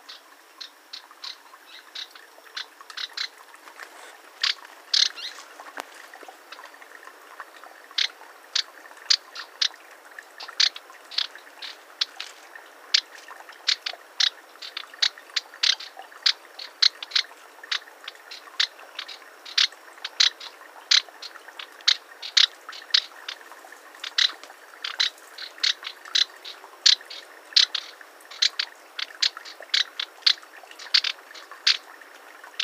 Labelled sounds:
Azara's Spinetail (Synallaxis azarae)
- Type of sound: call